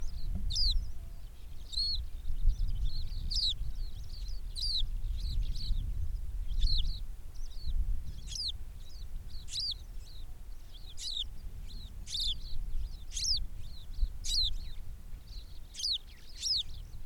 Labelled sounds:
Turkestan Short-toed Lark (Alaudala heinei)
- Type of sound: song
- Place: Bitlis, Arin Gölü, Turkey
- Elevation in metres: 1700
- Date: 2013-07-09 15:00
- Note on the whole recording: Bird sitting on a dry ground next to the lake shore